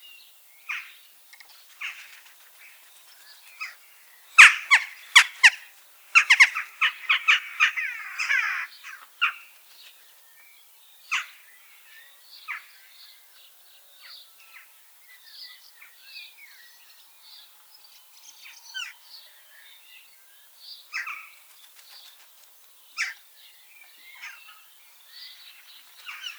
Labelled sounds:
Western Jackdaw (Coloeus monedula)